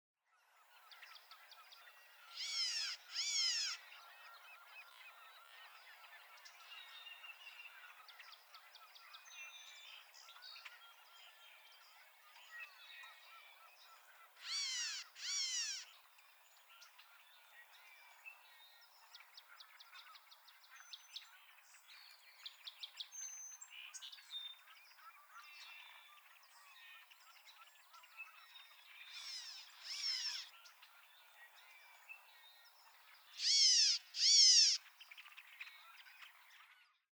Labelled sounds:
California Gnatcatcher (Polioptila californica)
- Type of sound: call
- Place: Otay Lakes, San Diego Co., California, United States
- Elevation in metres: 140
- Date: 2013-03-29 07:53